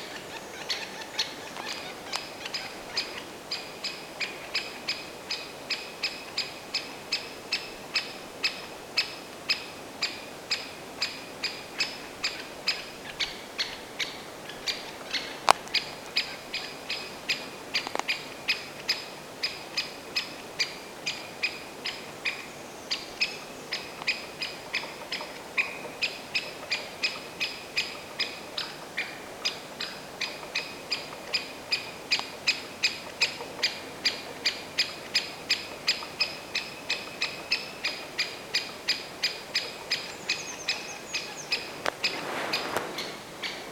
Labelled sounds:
Great Spotted Woodpecker (Dendrocopos major)
- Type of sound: call